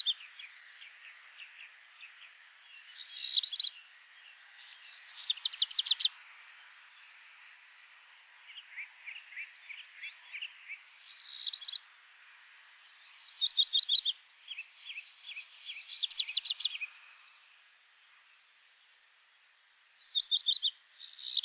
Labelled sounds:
Black Redstart (Phoenicurus ochruros)
- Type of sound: song